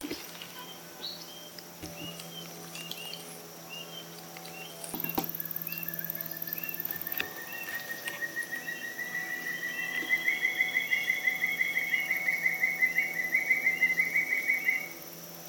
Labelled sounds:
Great Black Hawk (Buteogallus urubitinga)
- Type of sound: song
- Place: Condomínio Tucunaré, Sinop-Mato Grosso, Brazil
- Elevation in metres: 320
- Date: 2022-09-17 17:53